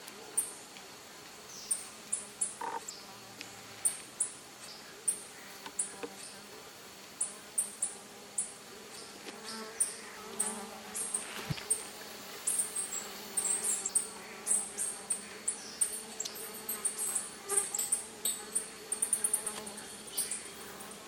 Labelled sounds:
Turquoise Tanager (Tangara mexicana)
- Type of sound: call, song
- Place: Sinop, Mato Grosso, Estrada Clotilde, Brazil
- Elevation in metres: 380
- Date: 2022-09-17 6:51
- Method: in the hand